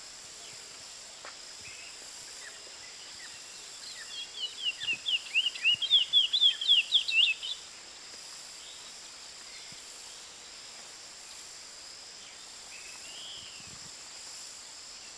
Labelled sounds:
Thick-billed Seed Finch (Sporophila funerea)
- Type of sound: song